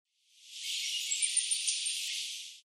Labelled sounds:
Oriole Finch (Linurgus olivaceus)
- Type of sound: call
- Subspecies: elgonensis
- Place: Mau Forest, Kenya
- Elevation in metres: 2200
- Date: 2011-01-21 17:30
- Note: A spitted series of notes (seven?) with decreasing tempo. Mixed evergreen and bamboo - pristine. Several birds in the area